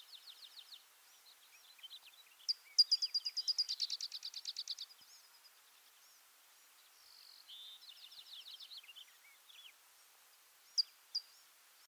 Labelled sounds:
California Towhee (Melozone crissalis)
- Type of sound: song